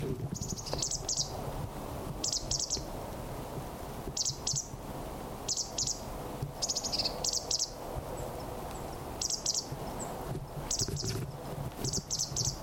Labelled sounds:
Great Tit (Parus major)
- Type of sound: call
- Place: Lake Brånsjön, Vännäs, Västerbotten County, Sweden
- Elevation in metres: 70
- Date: 2013-03-28 09:10
- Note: Two Great tits, probably a pair, together at a possible breeding site in some small deciduos forest, one of them with this rather agitated call, to my ear similar to Motacilla alba flight call. (Motacilla alba not yet returned from wintering site, but perhaps mimicking nevertheless.)